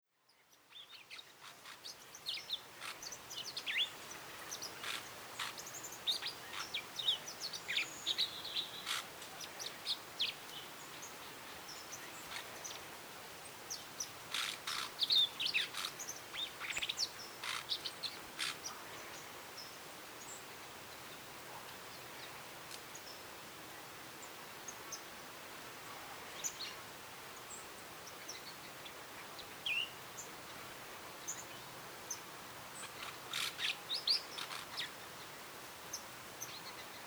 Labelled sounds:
Lark Sparrow (Chondestes grammacus)
- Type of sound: song
- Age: juvenile
- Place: Walnut Creek, Contra Costa County, California, United States
- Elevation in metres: 110
- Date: 2017-10-01 09:30
- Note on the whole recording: Flock of about 40 LASPs flew up from the ground to the live oak trees. One young bird started singing this sub-song with with noticeable low-pitched trills. Due to wind this is only a small portion of a longer recording. High filer pass (1000 Hz) used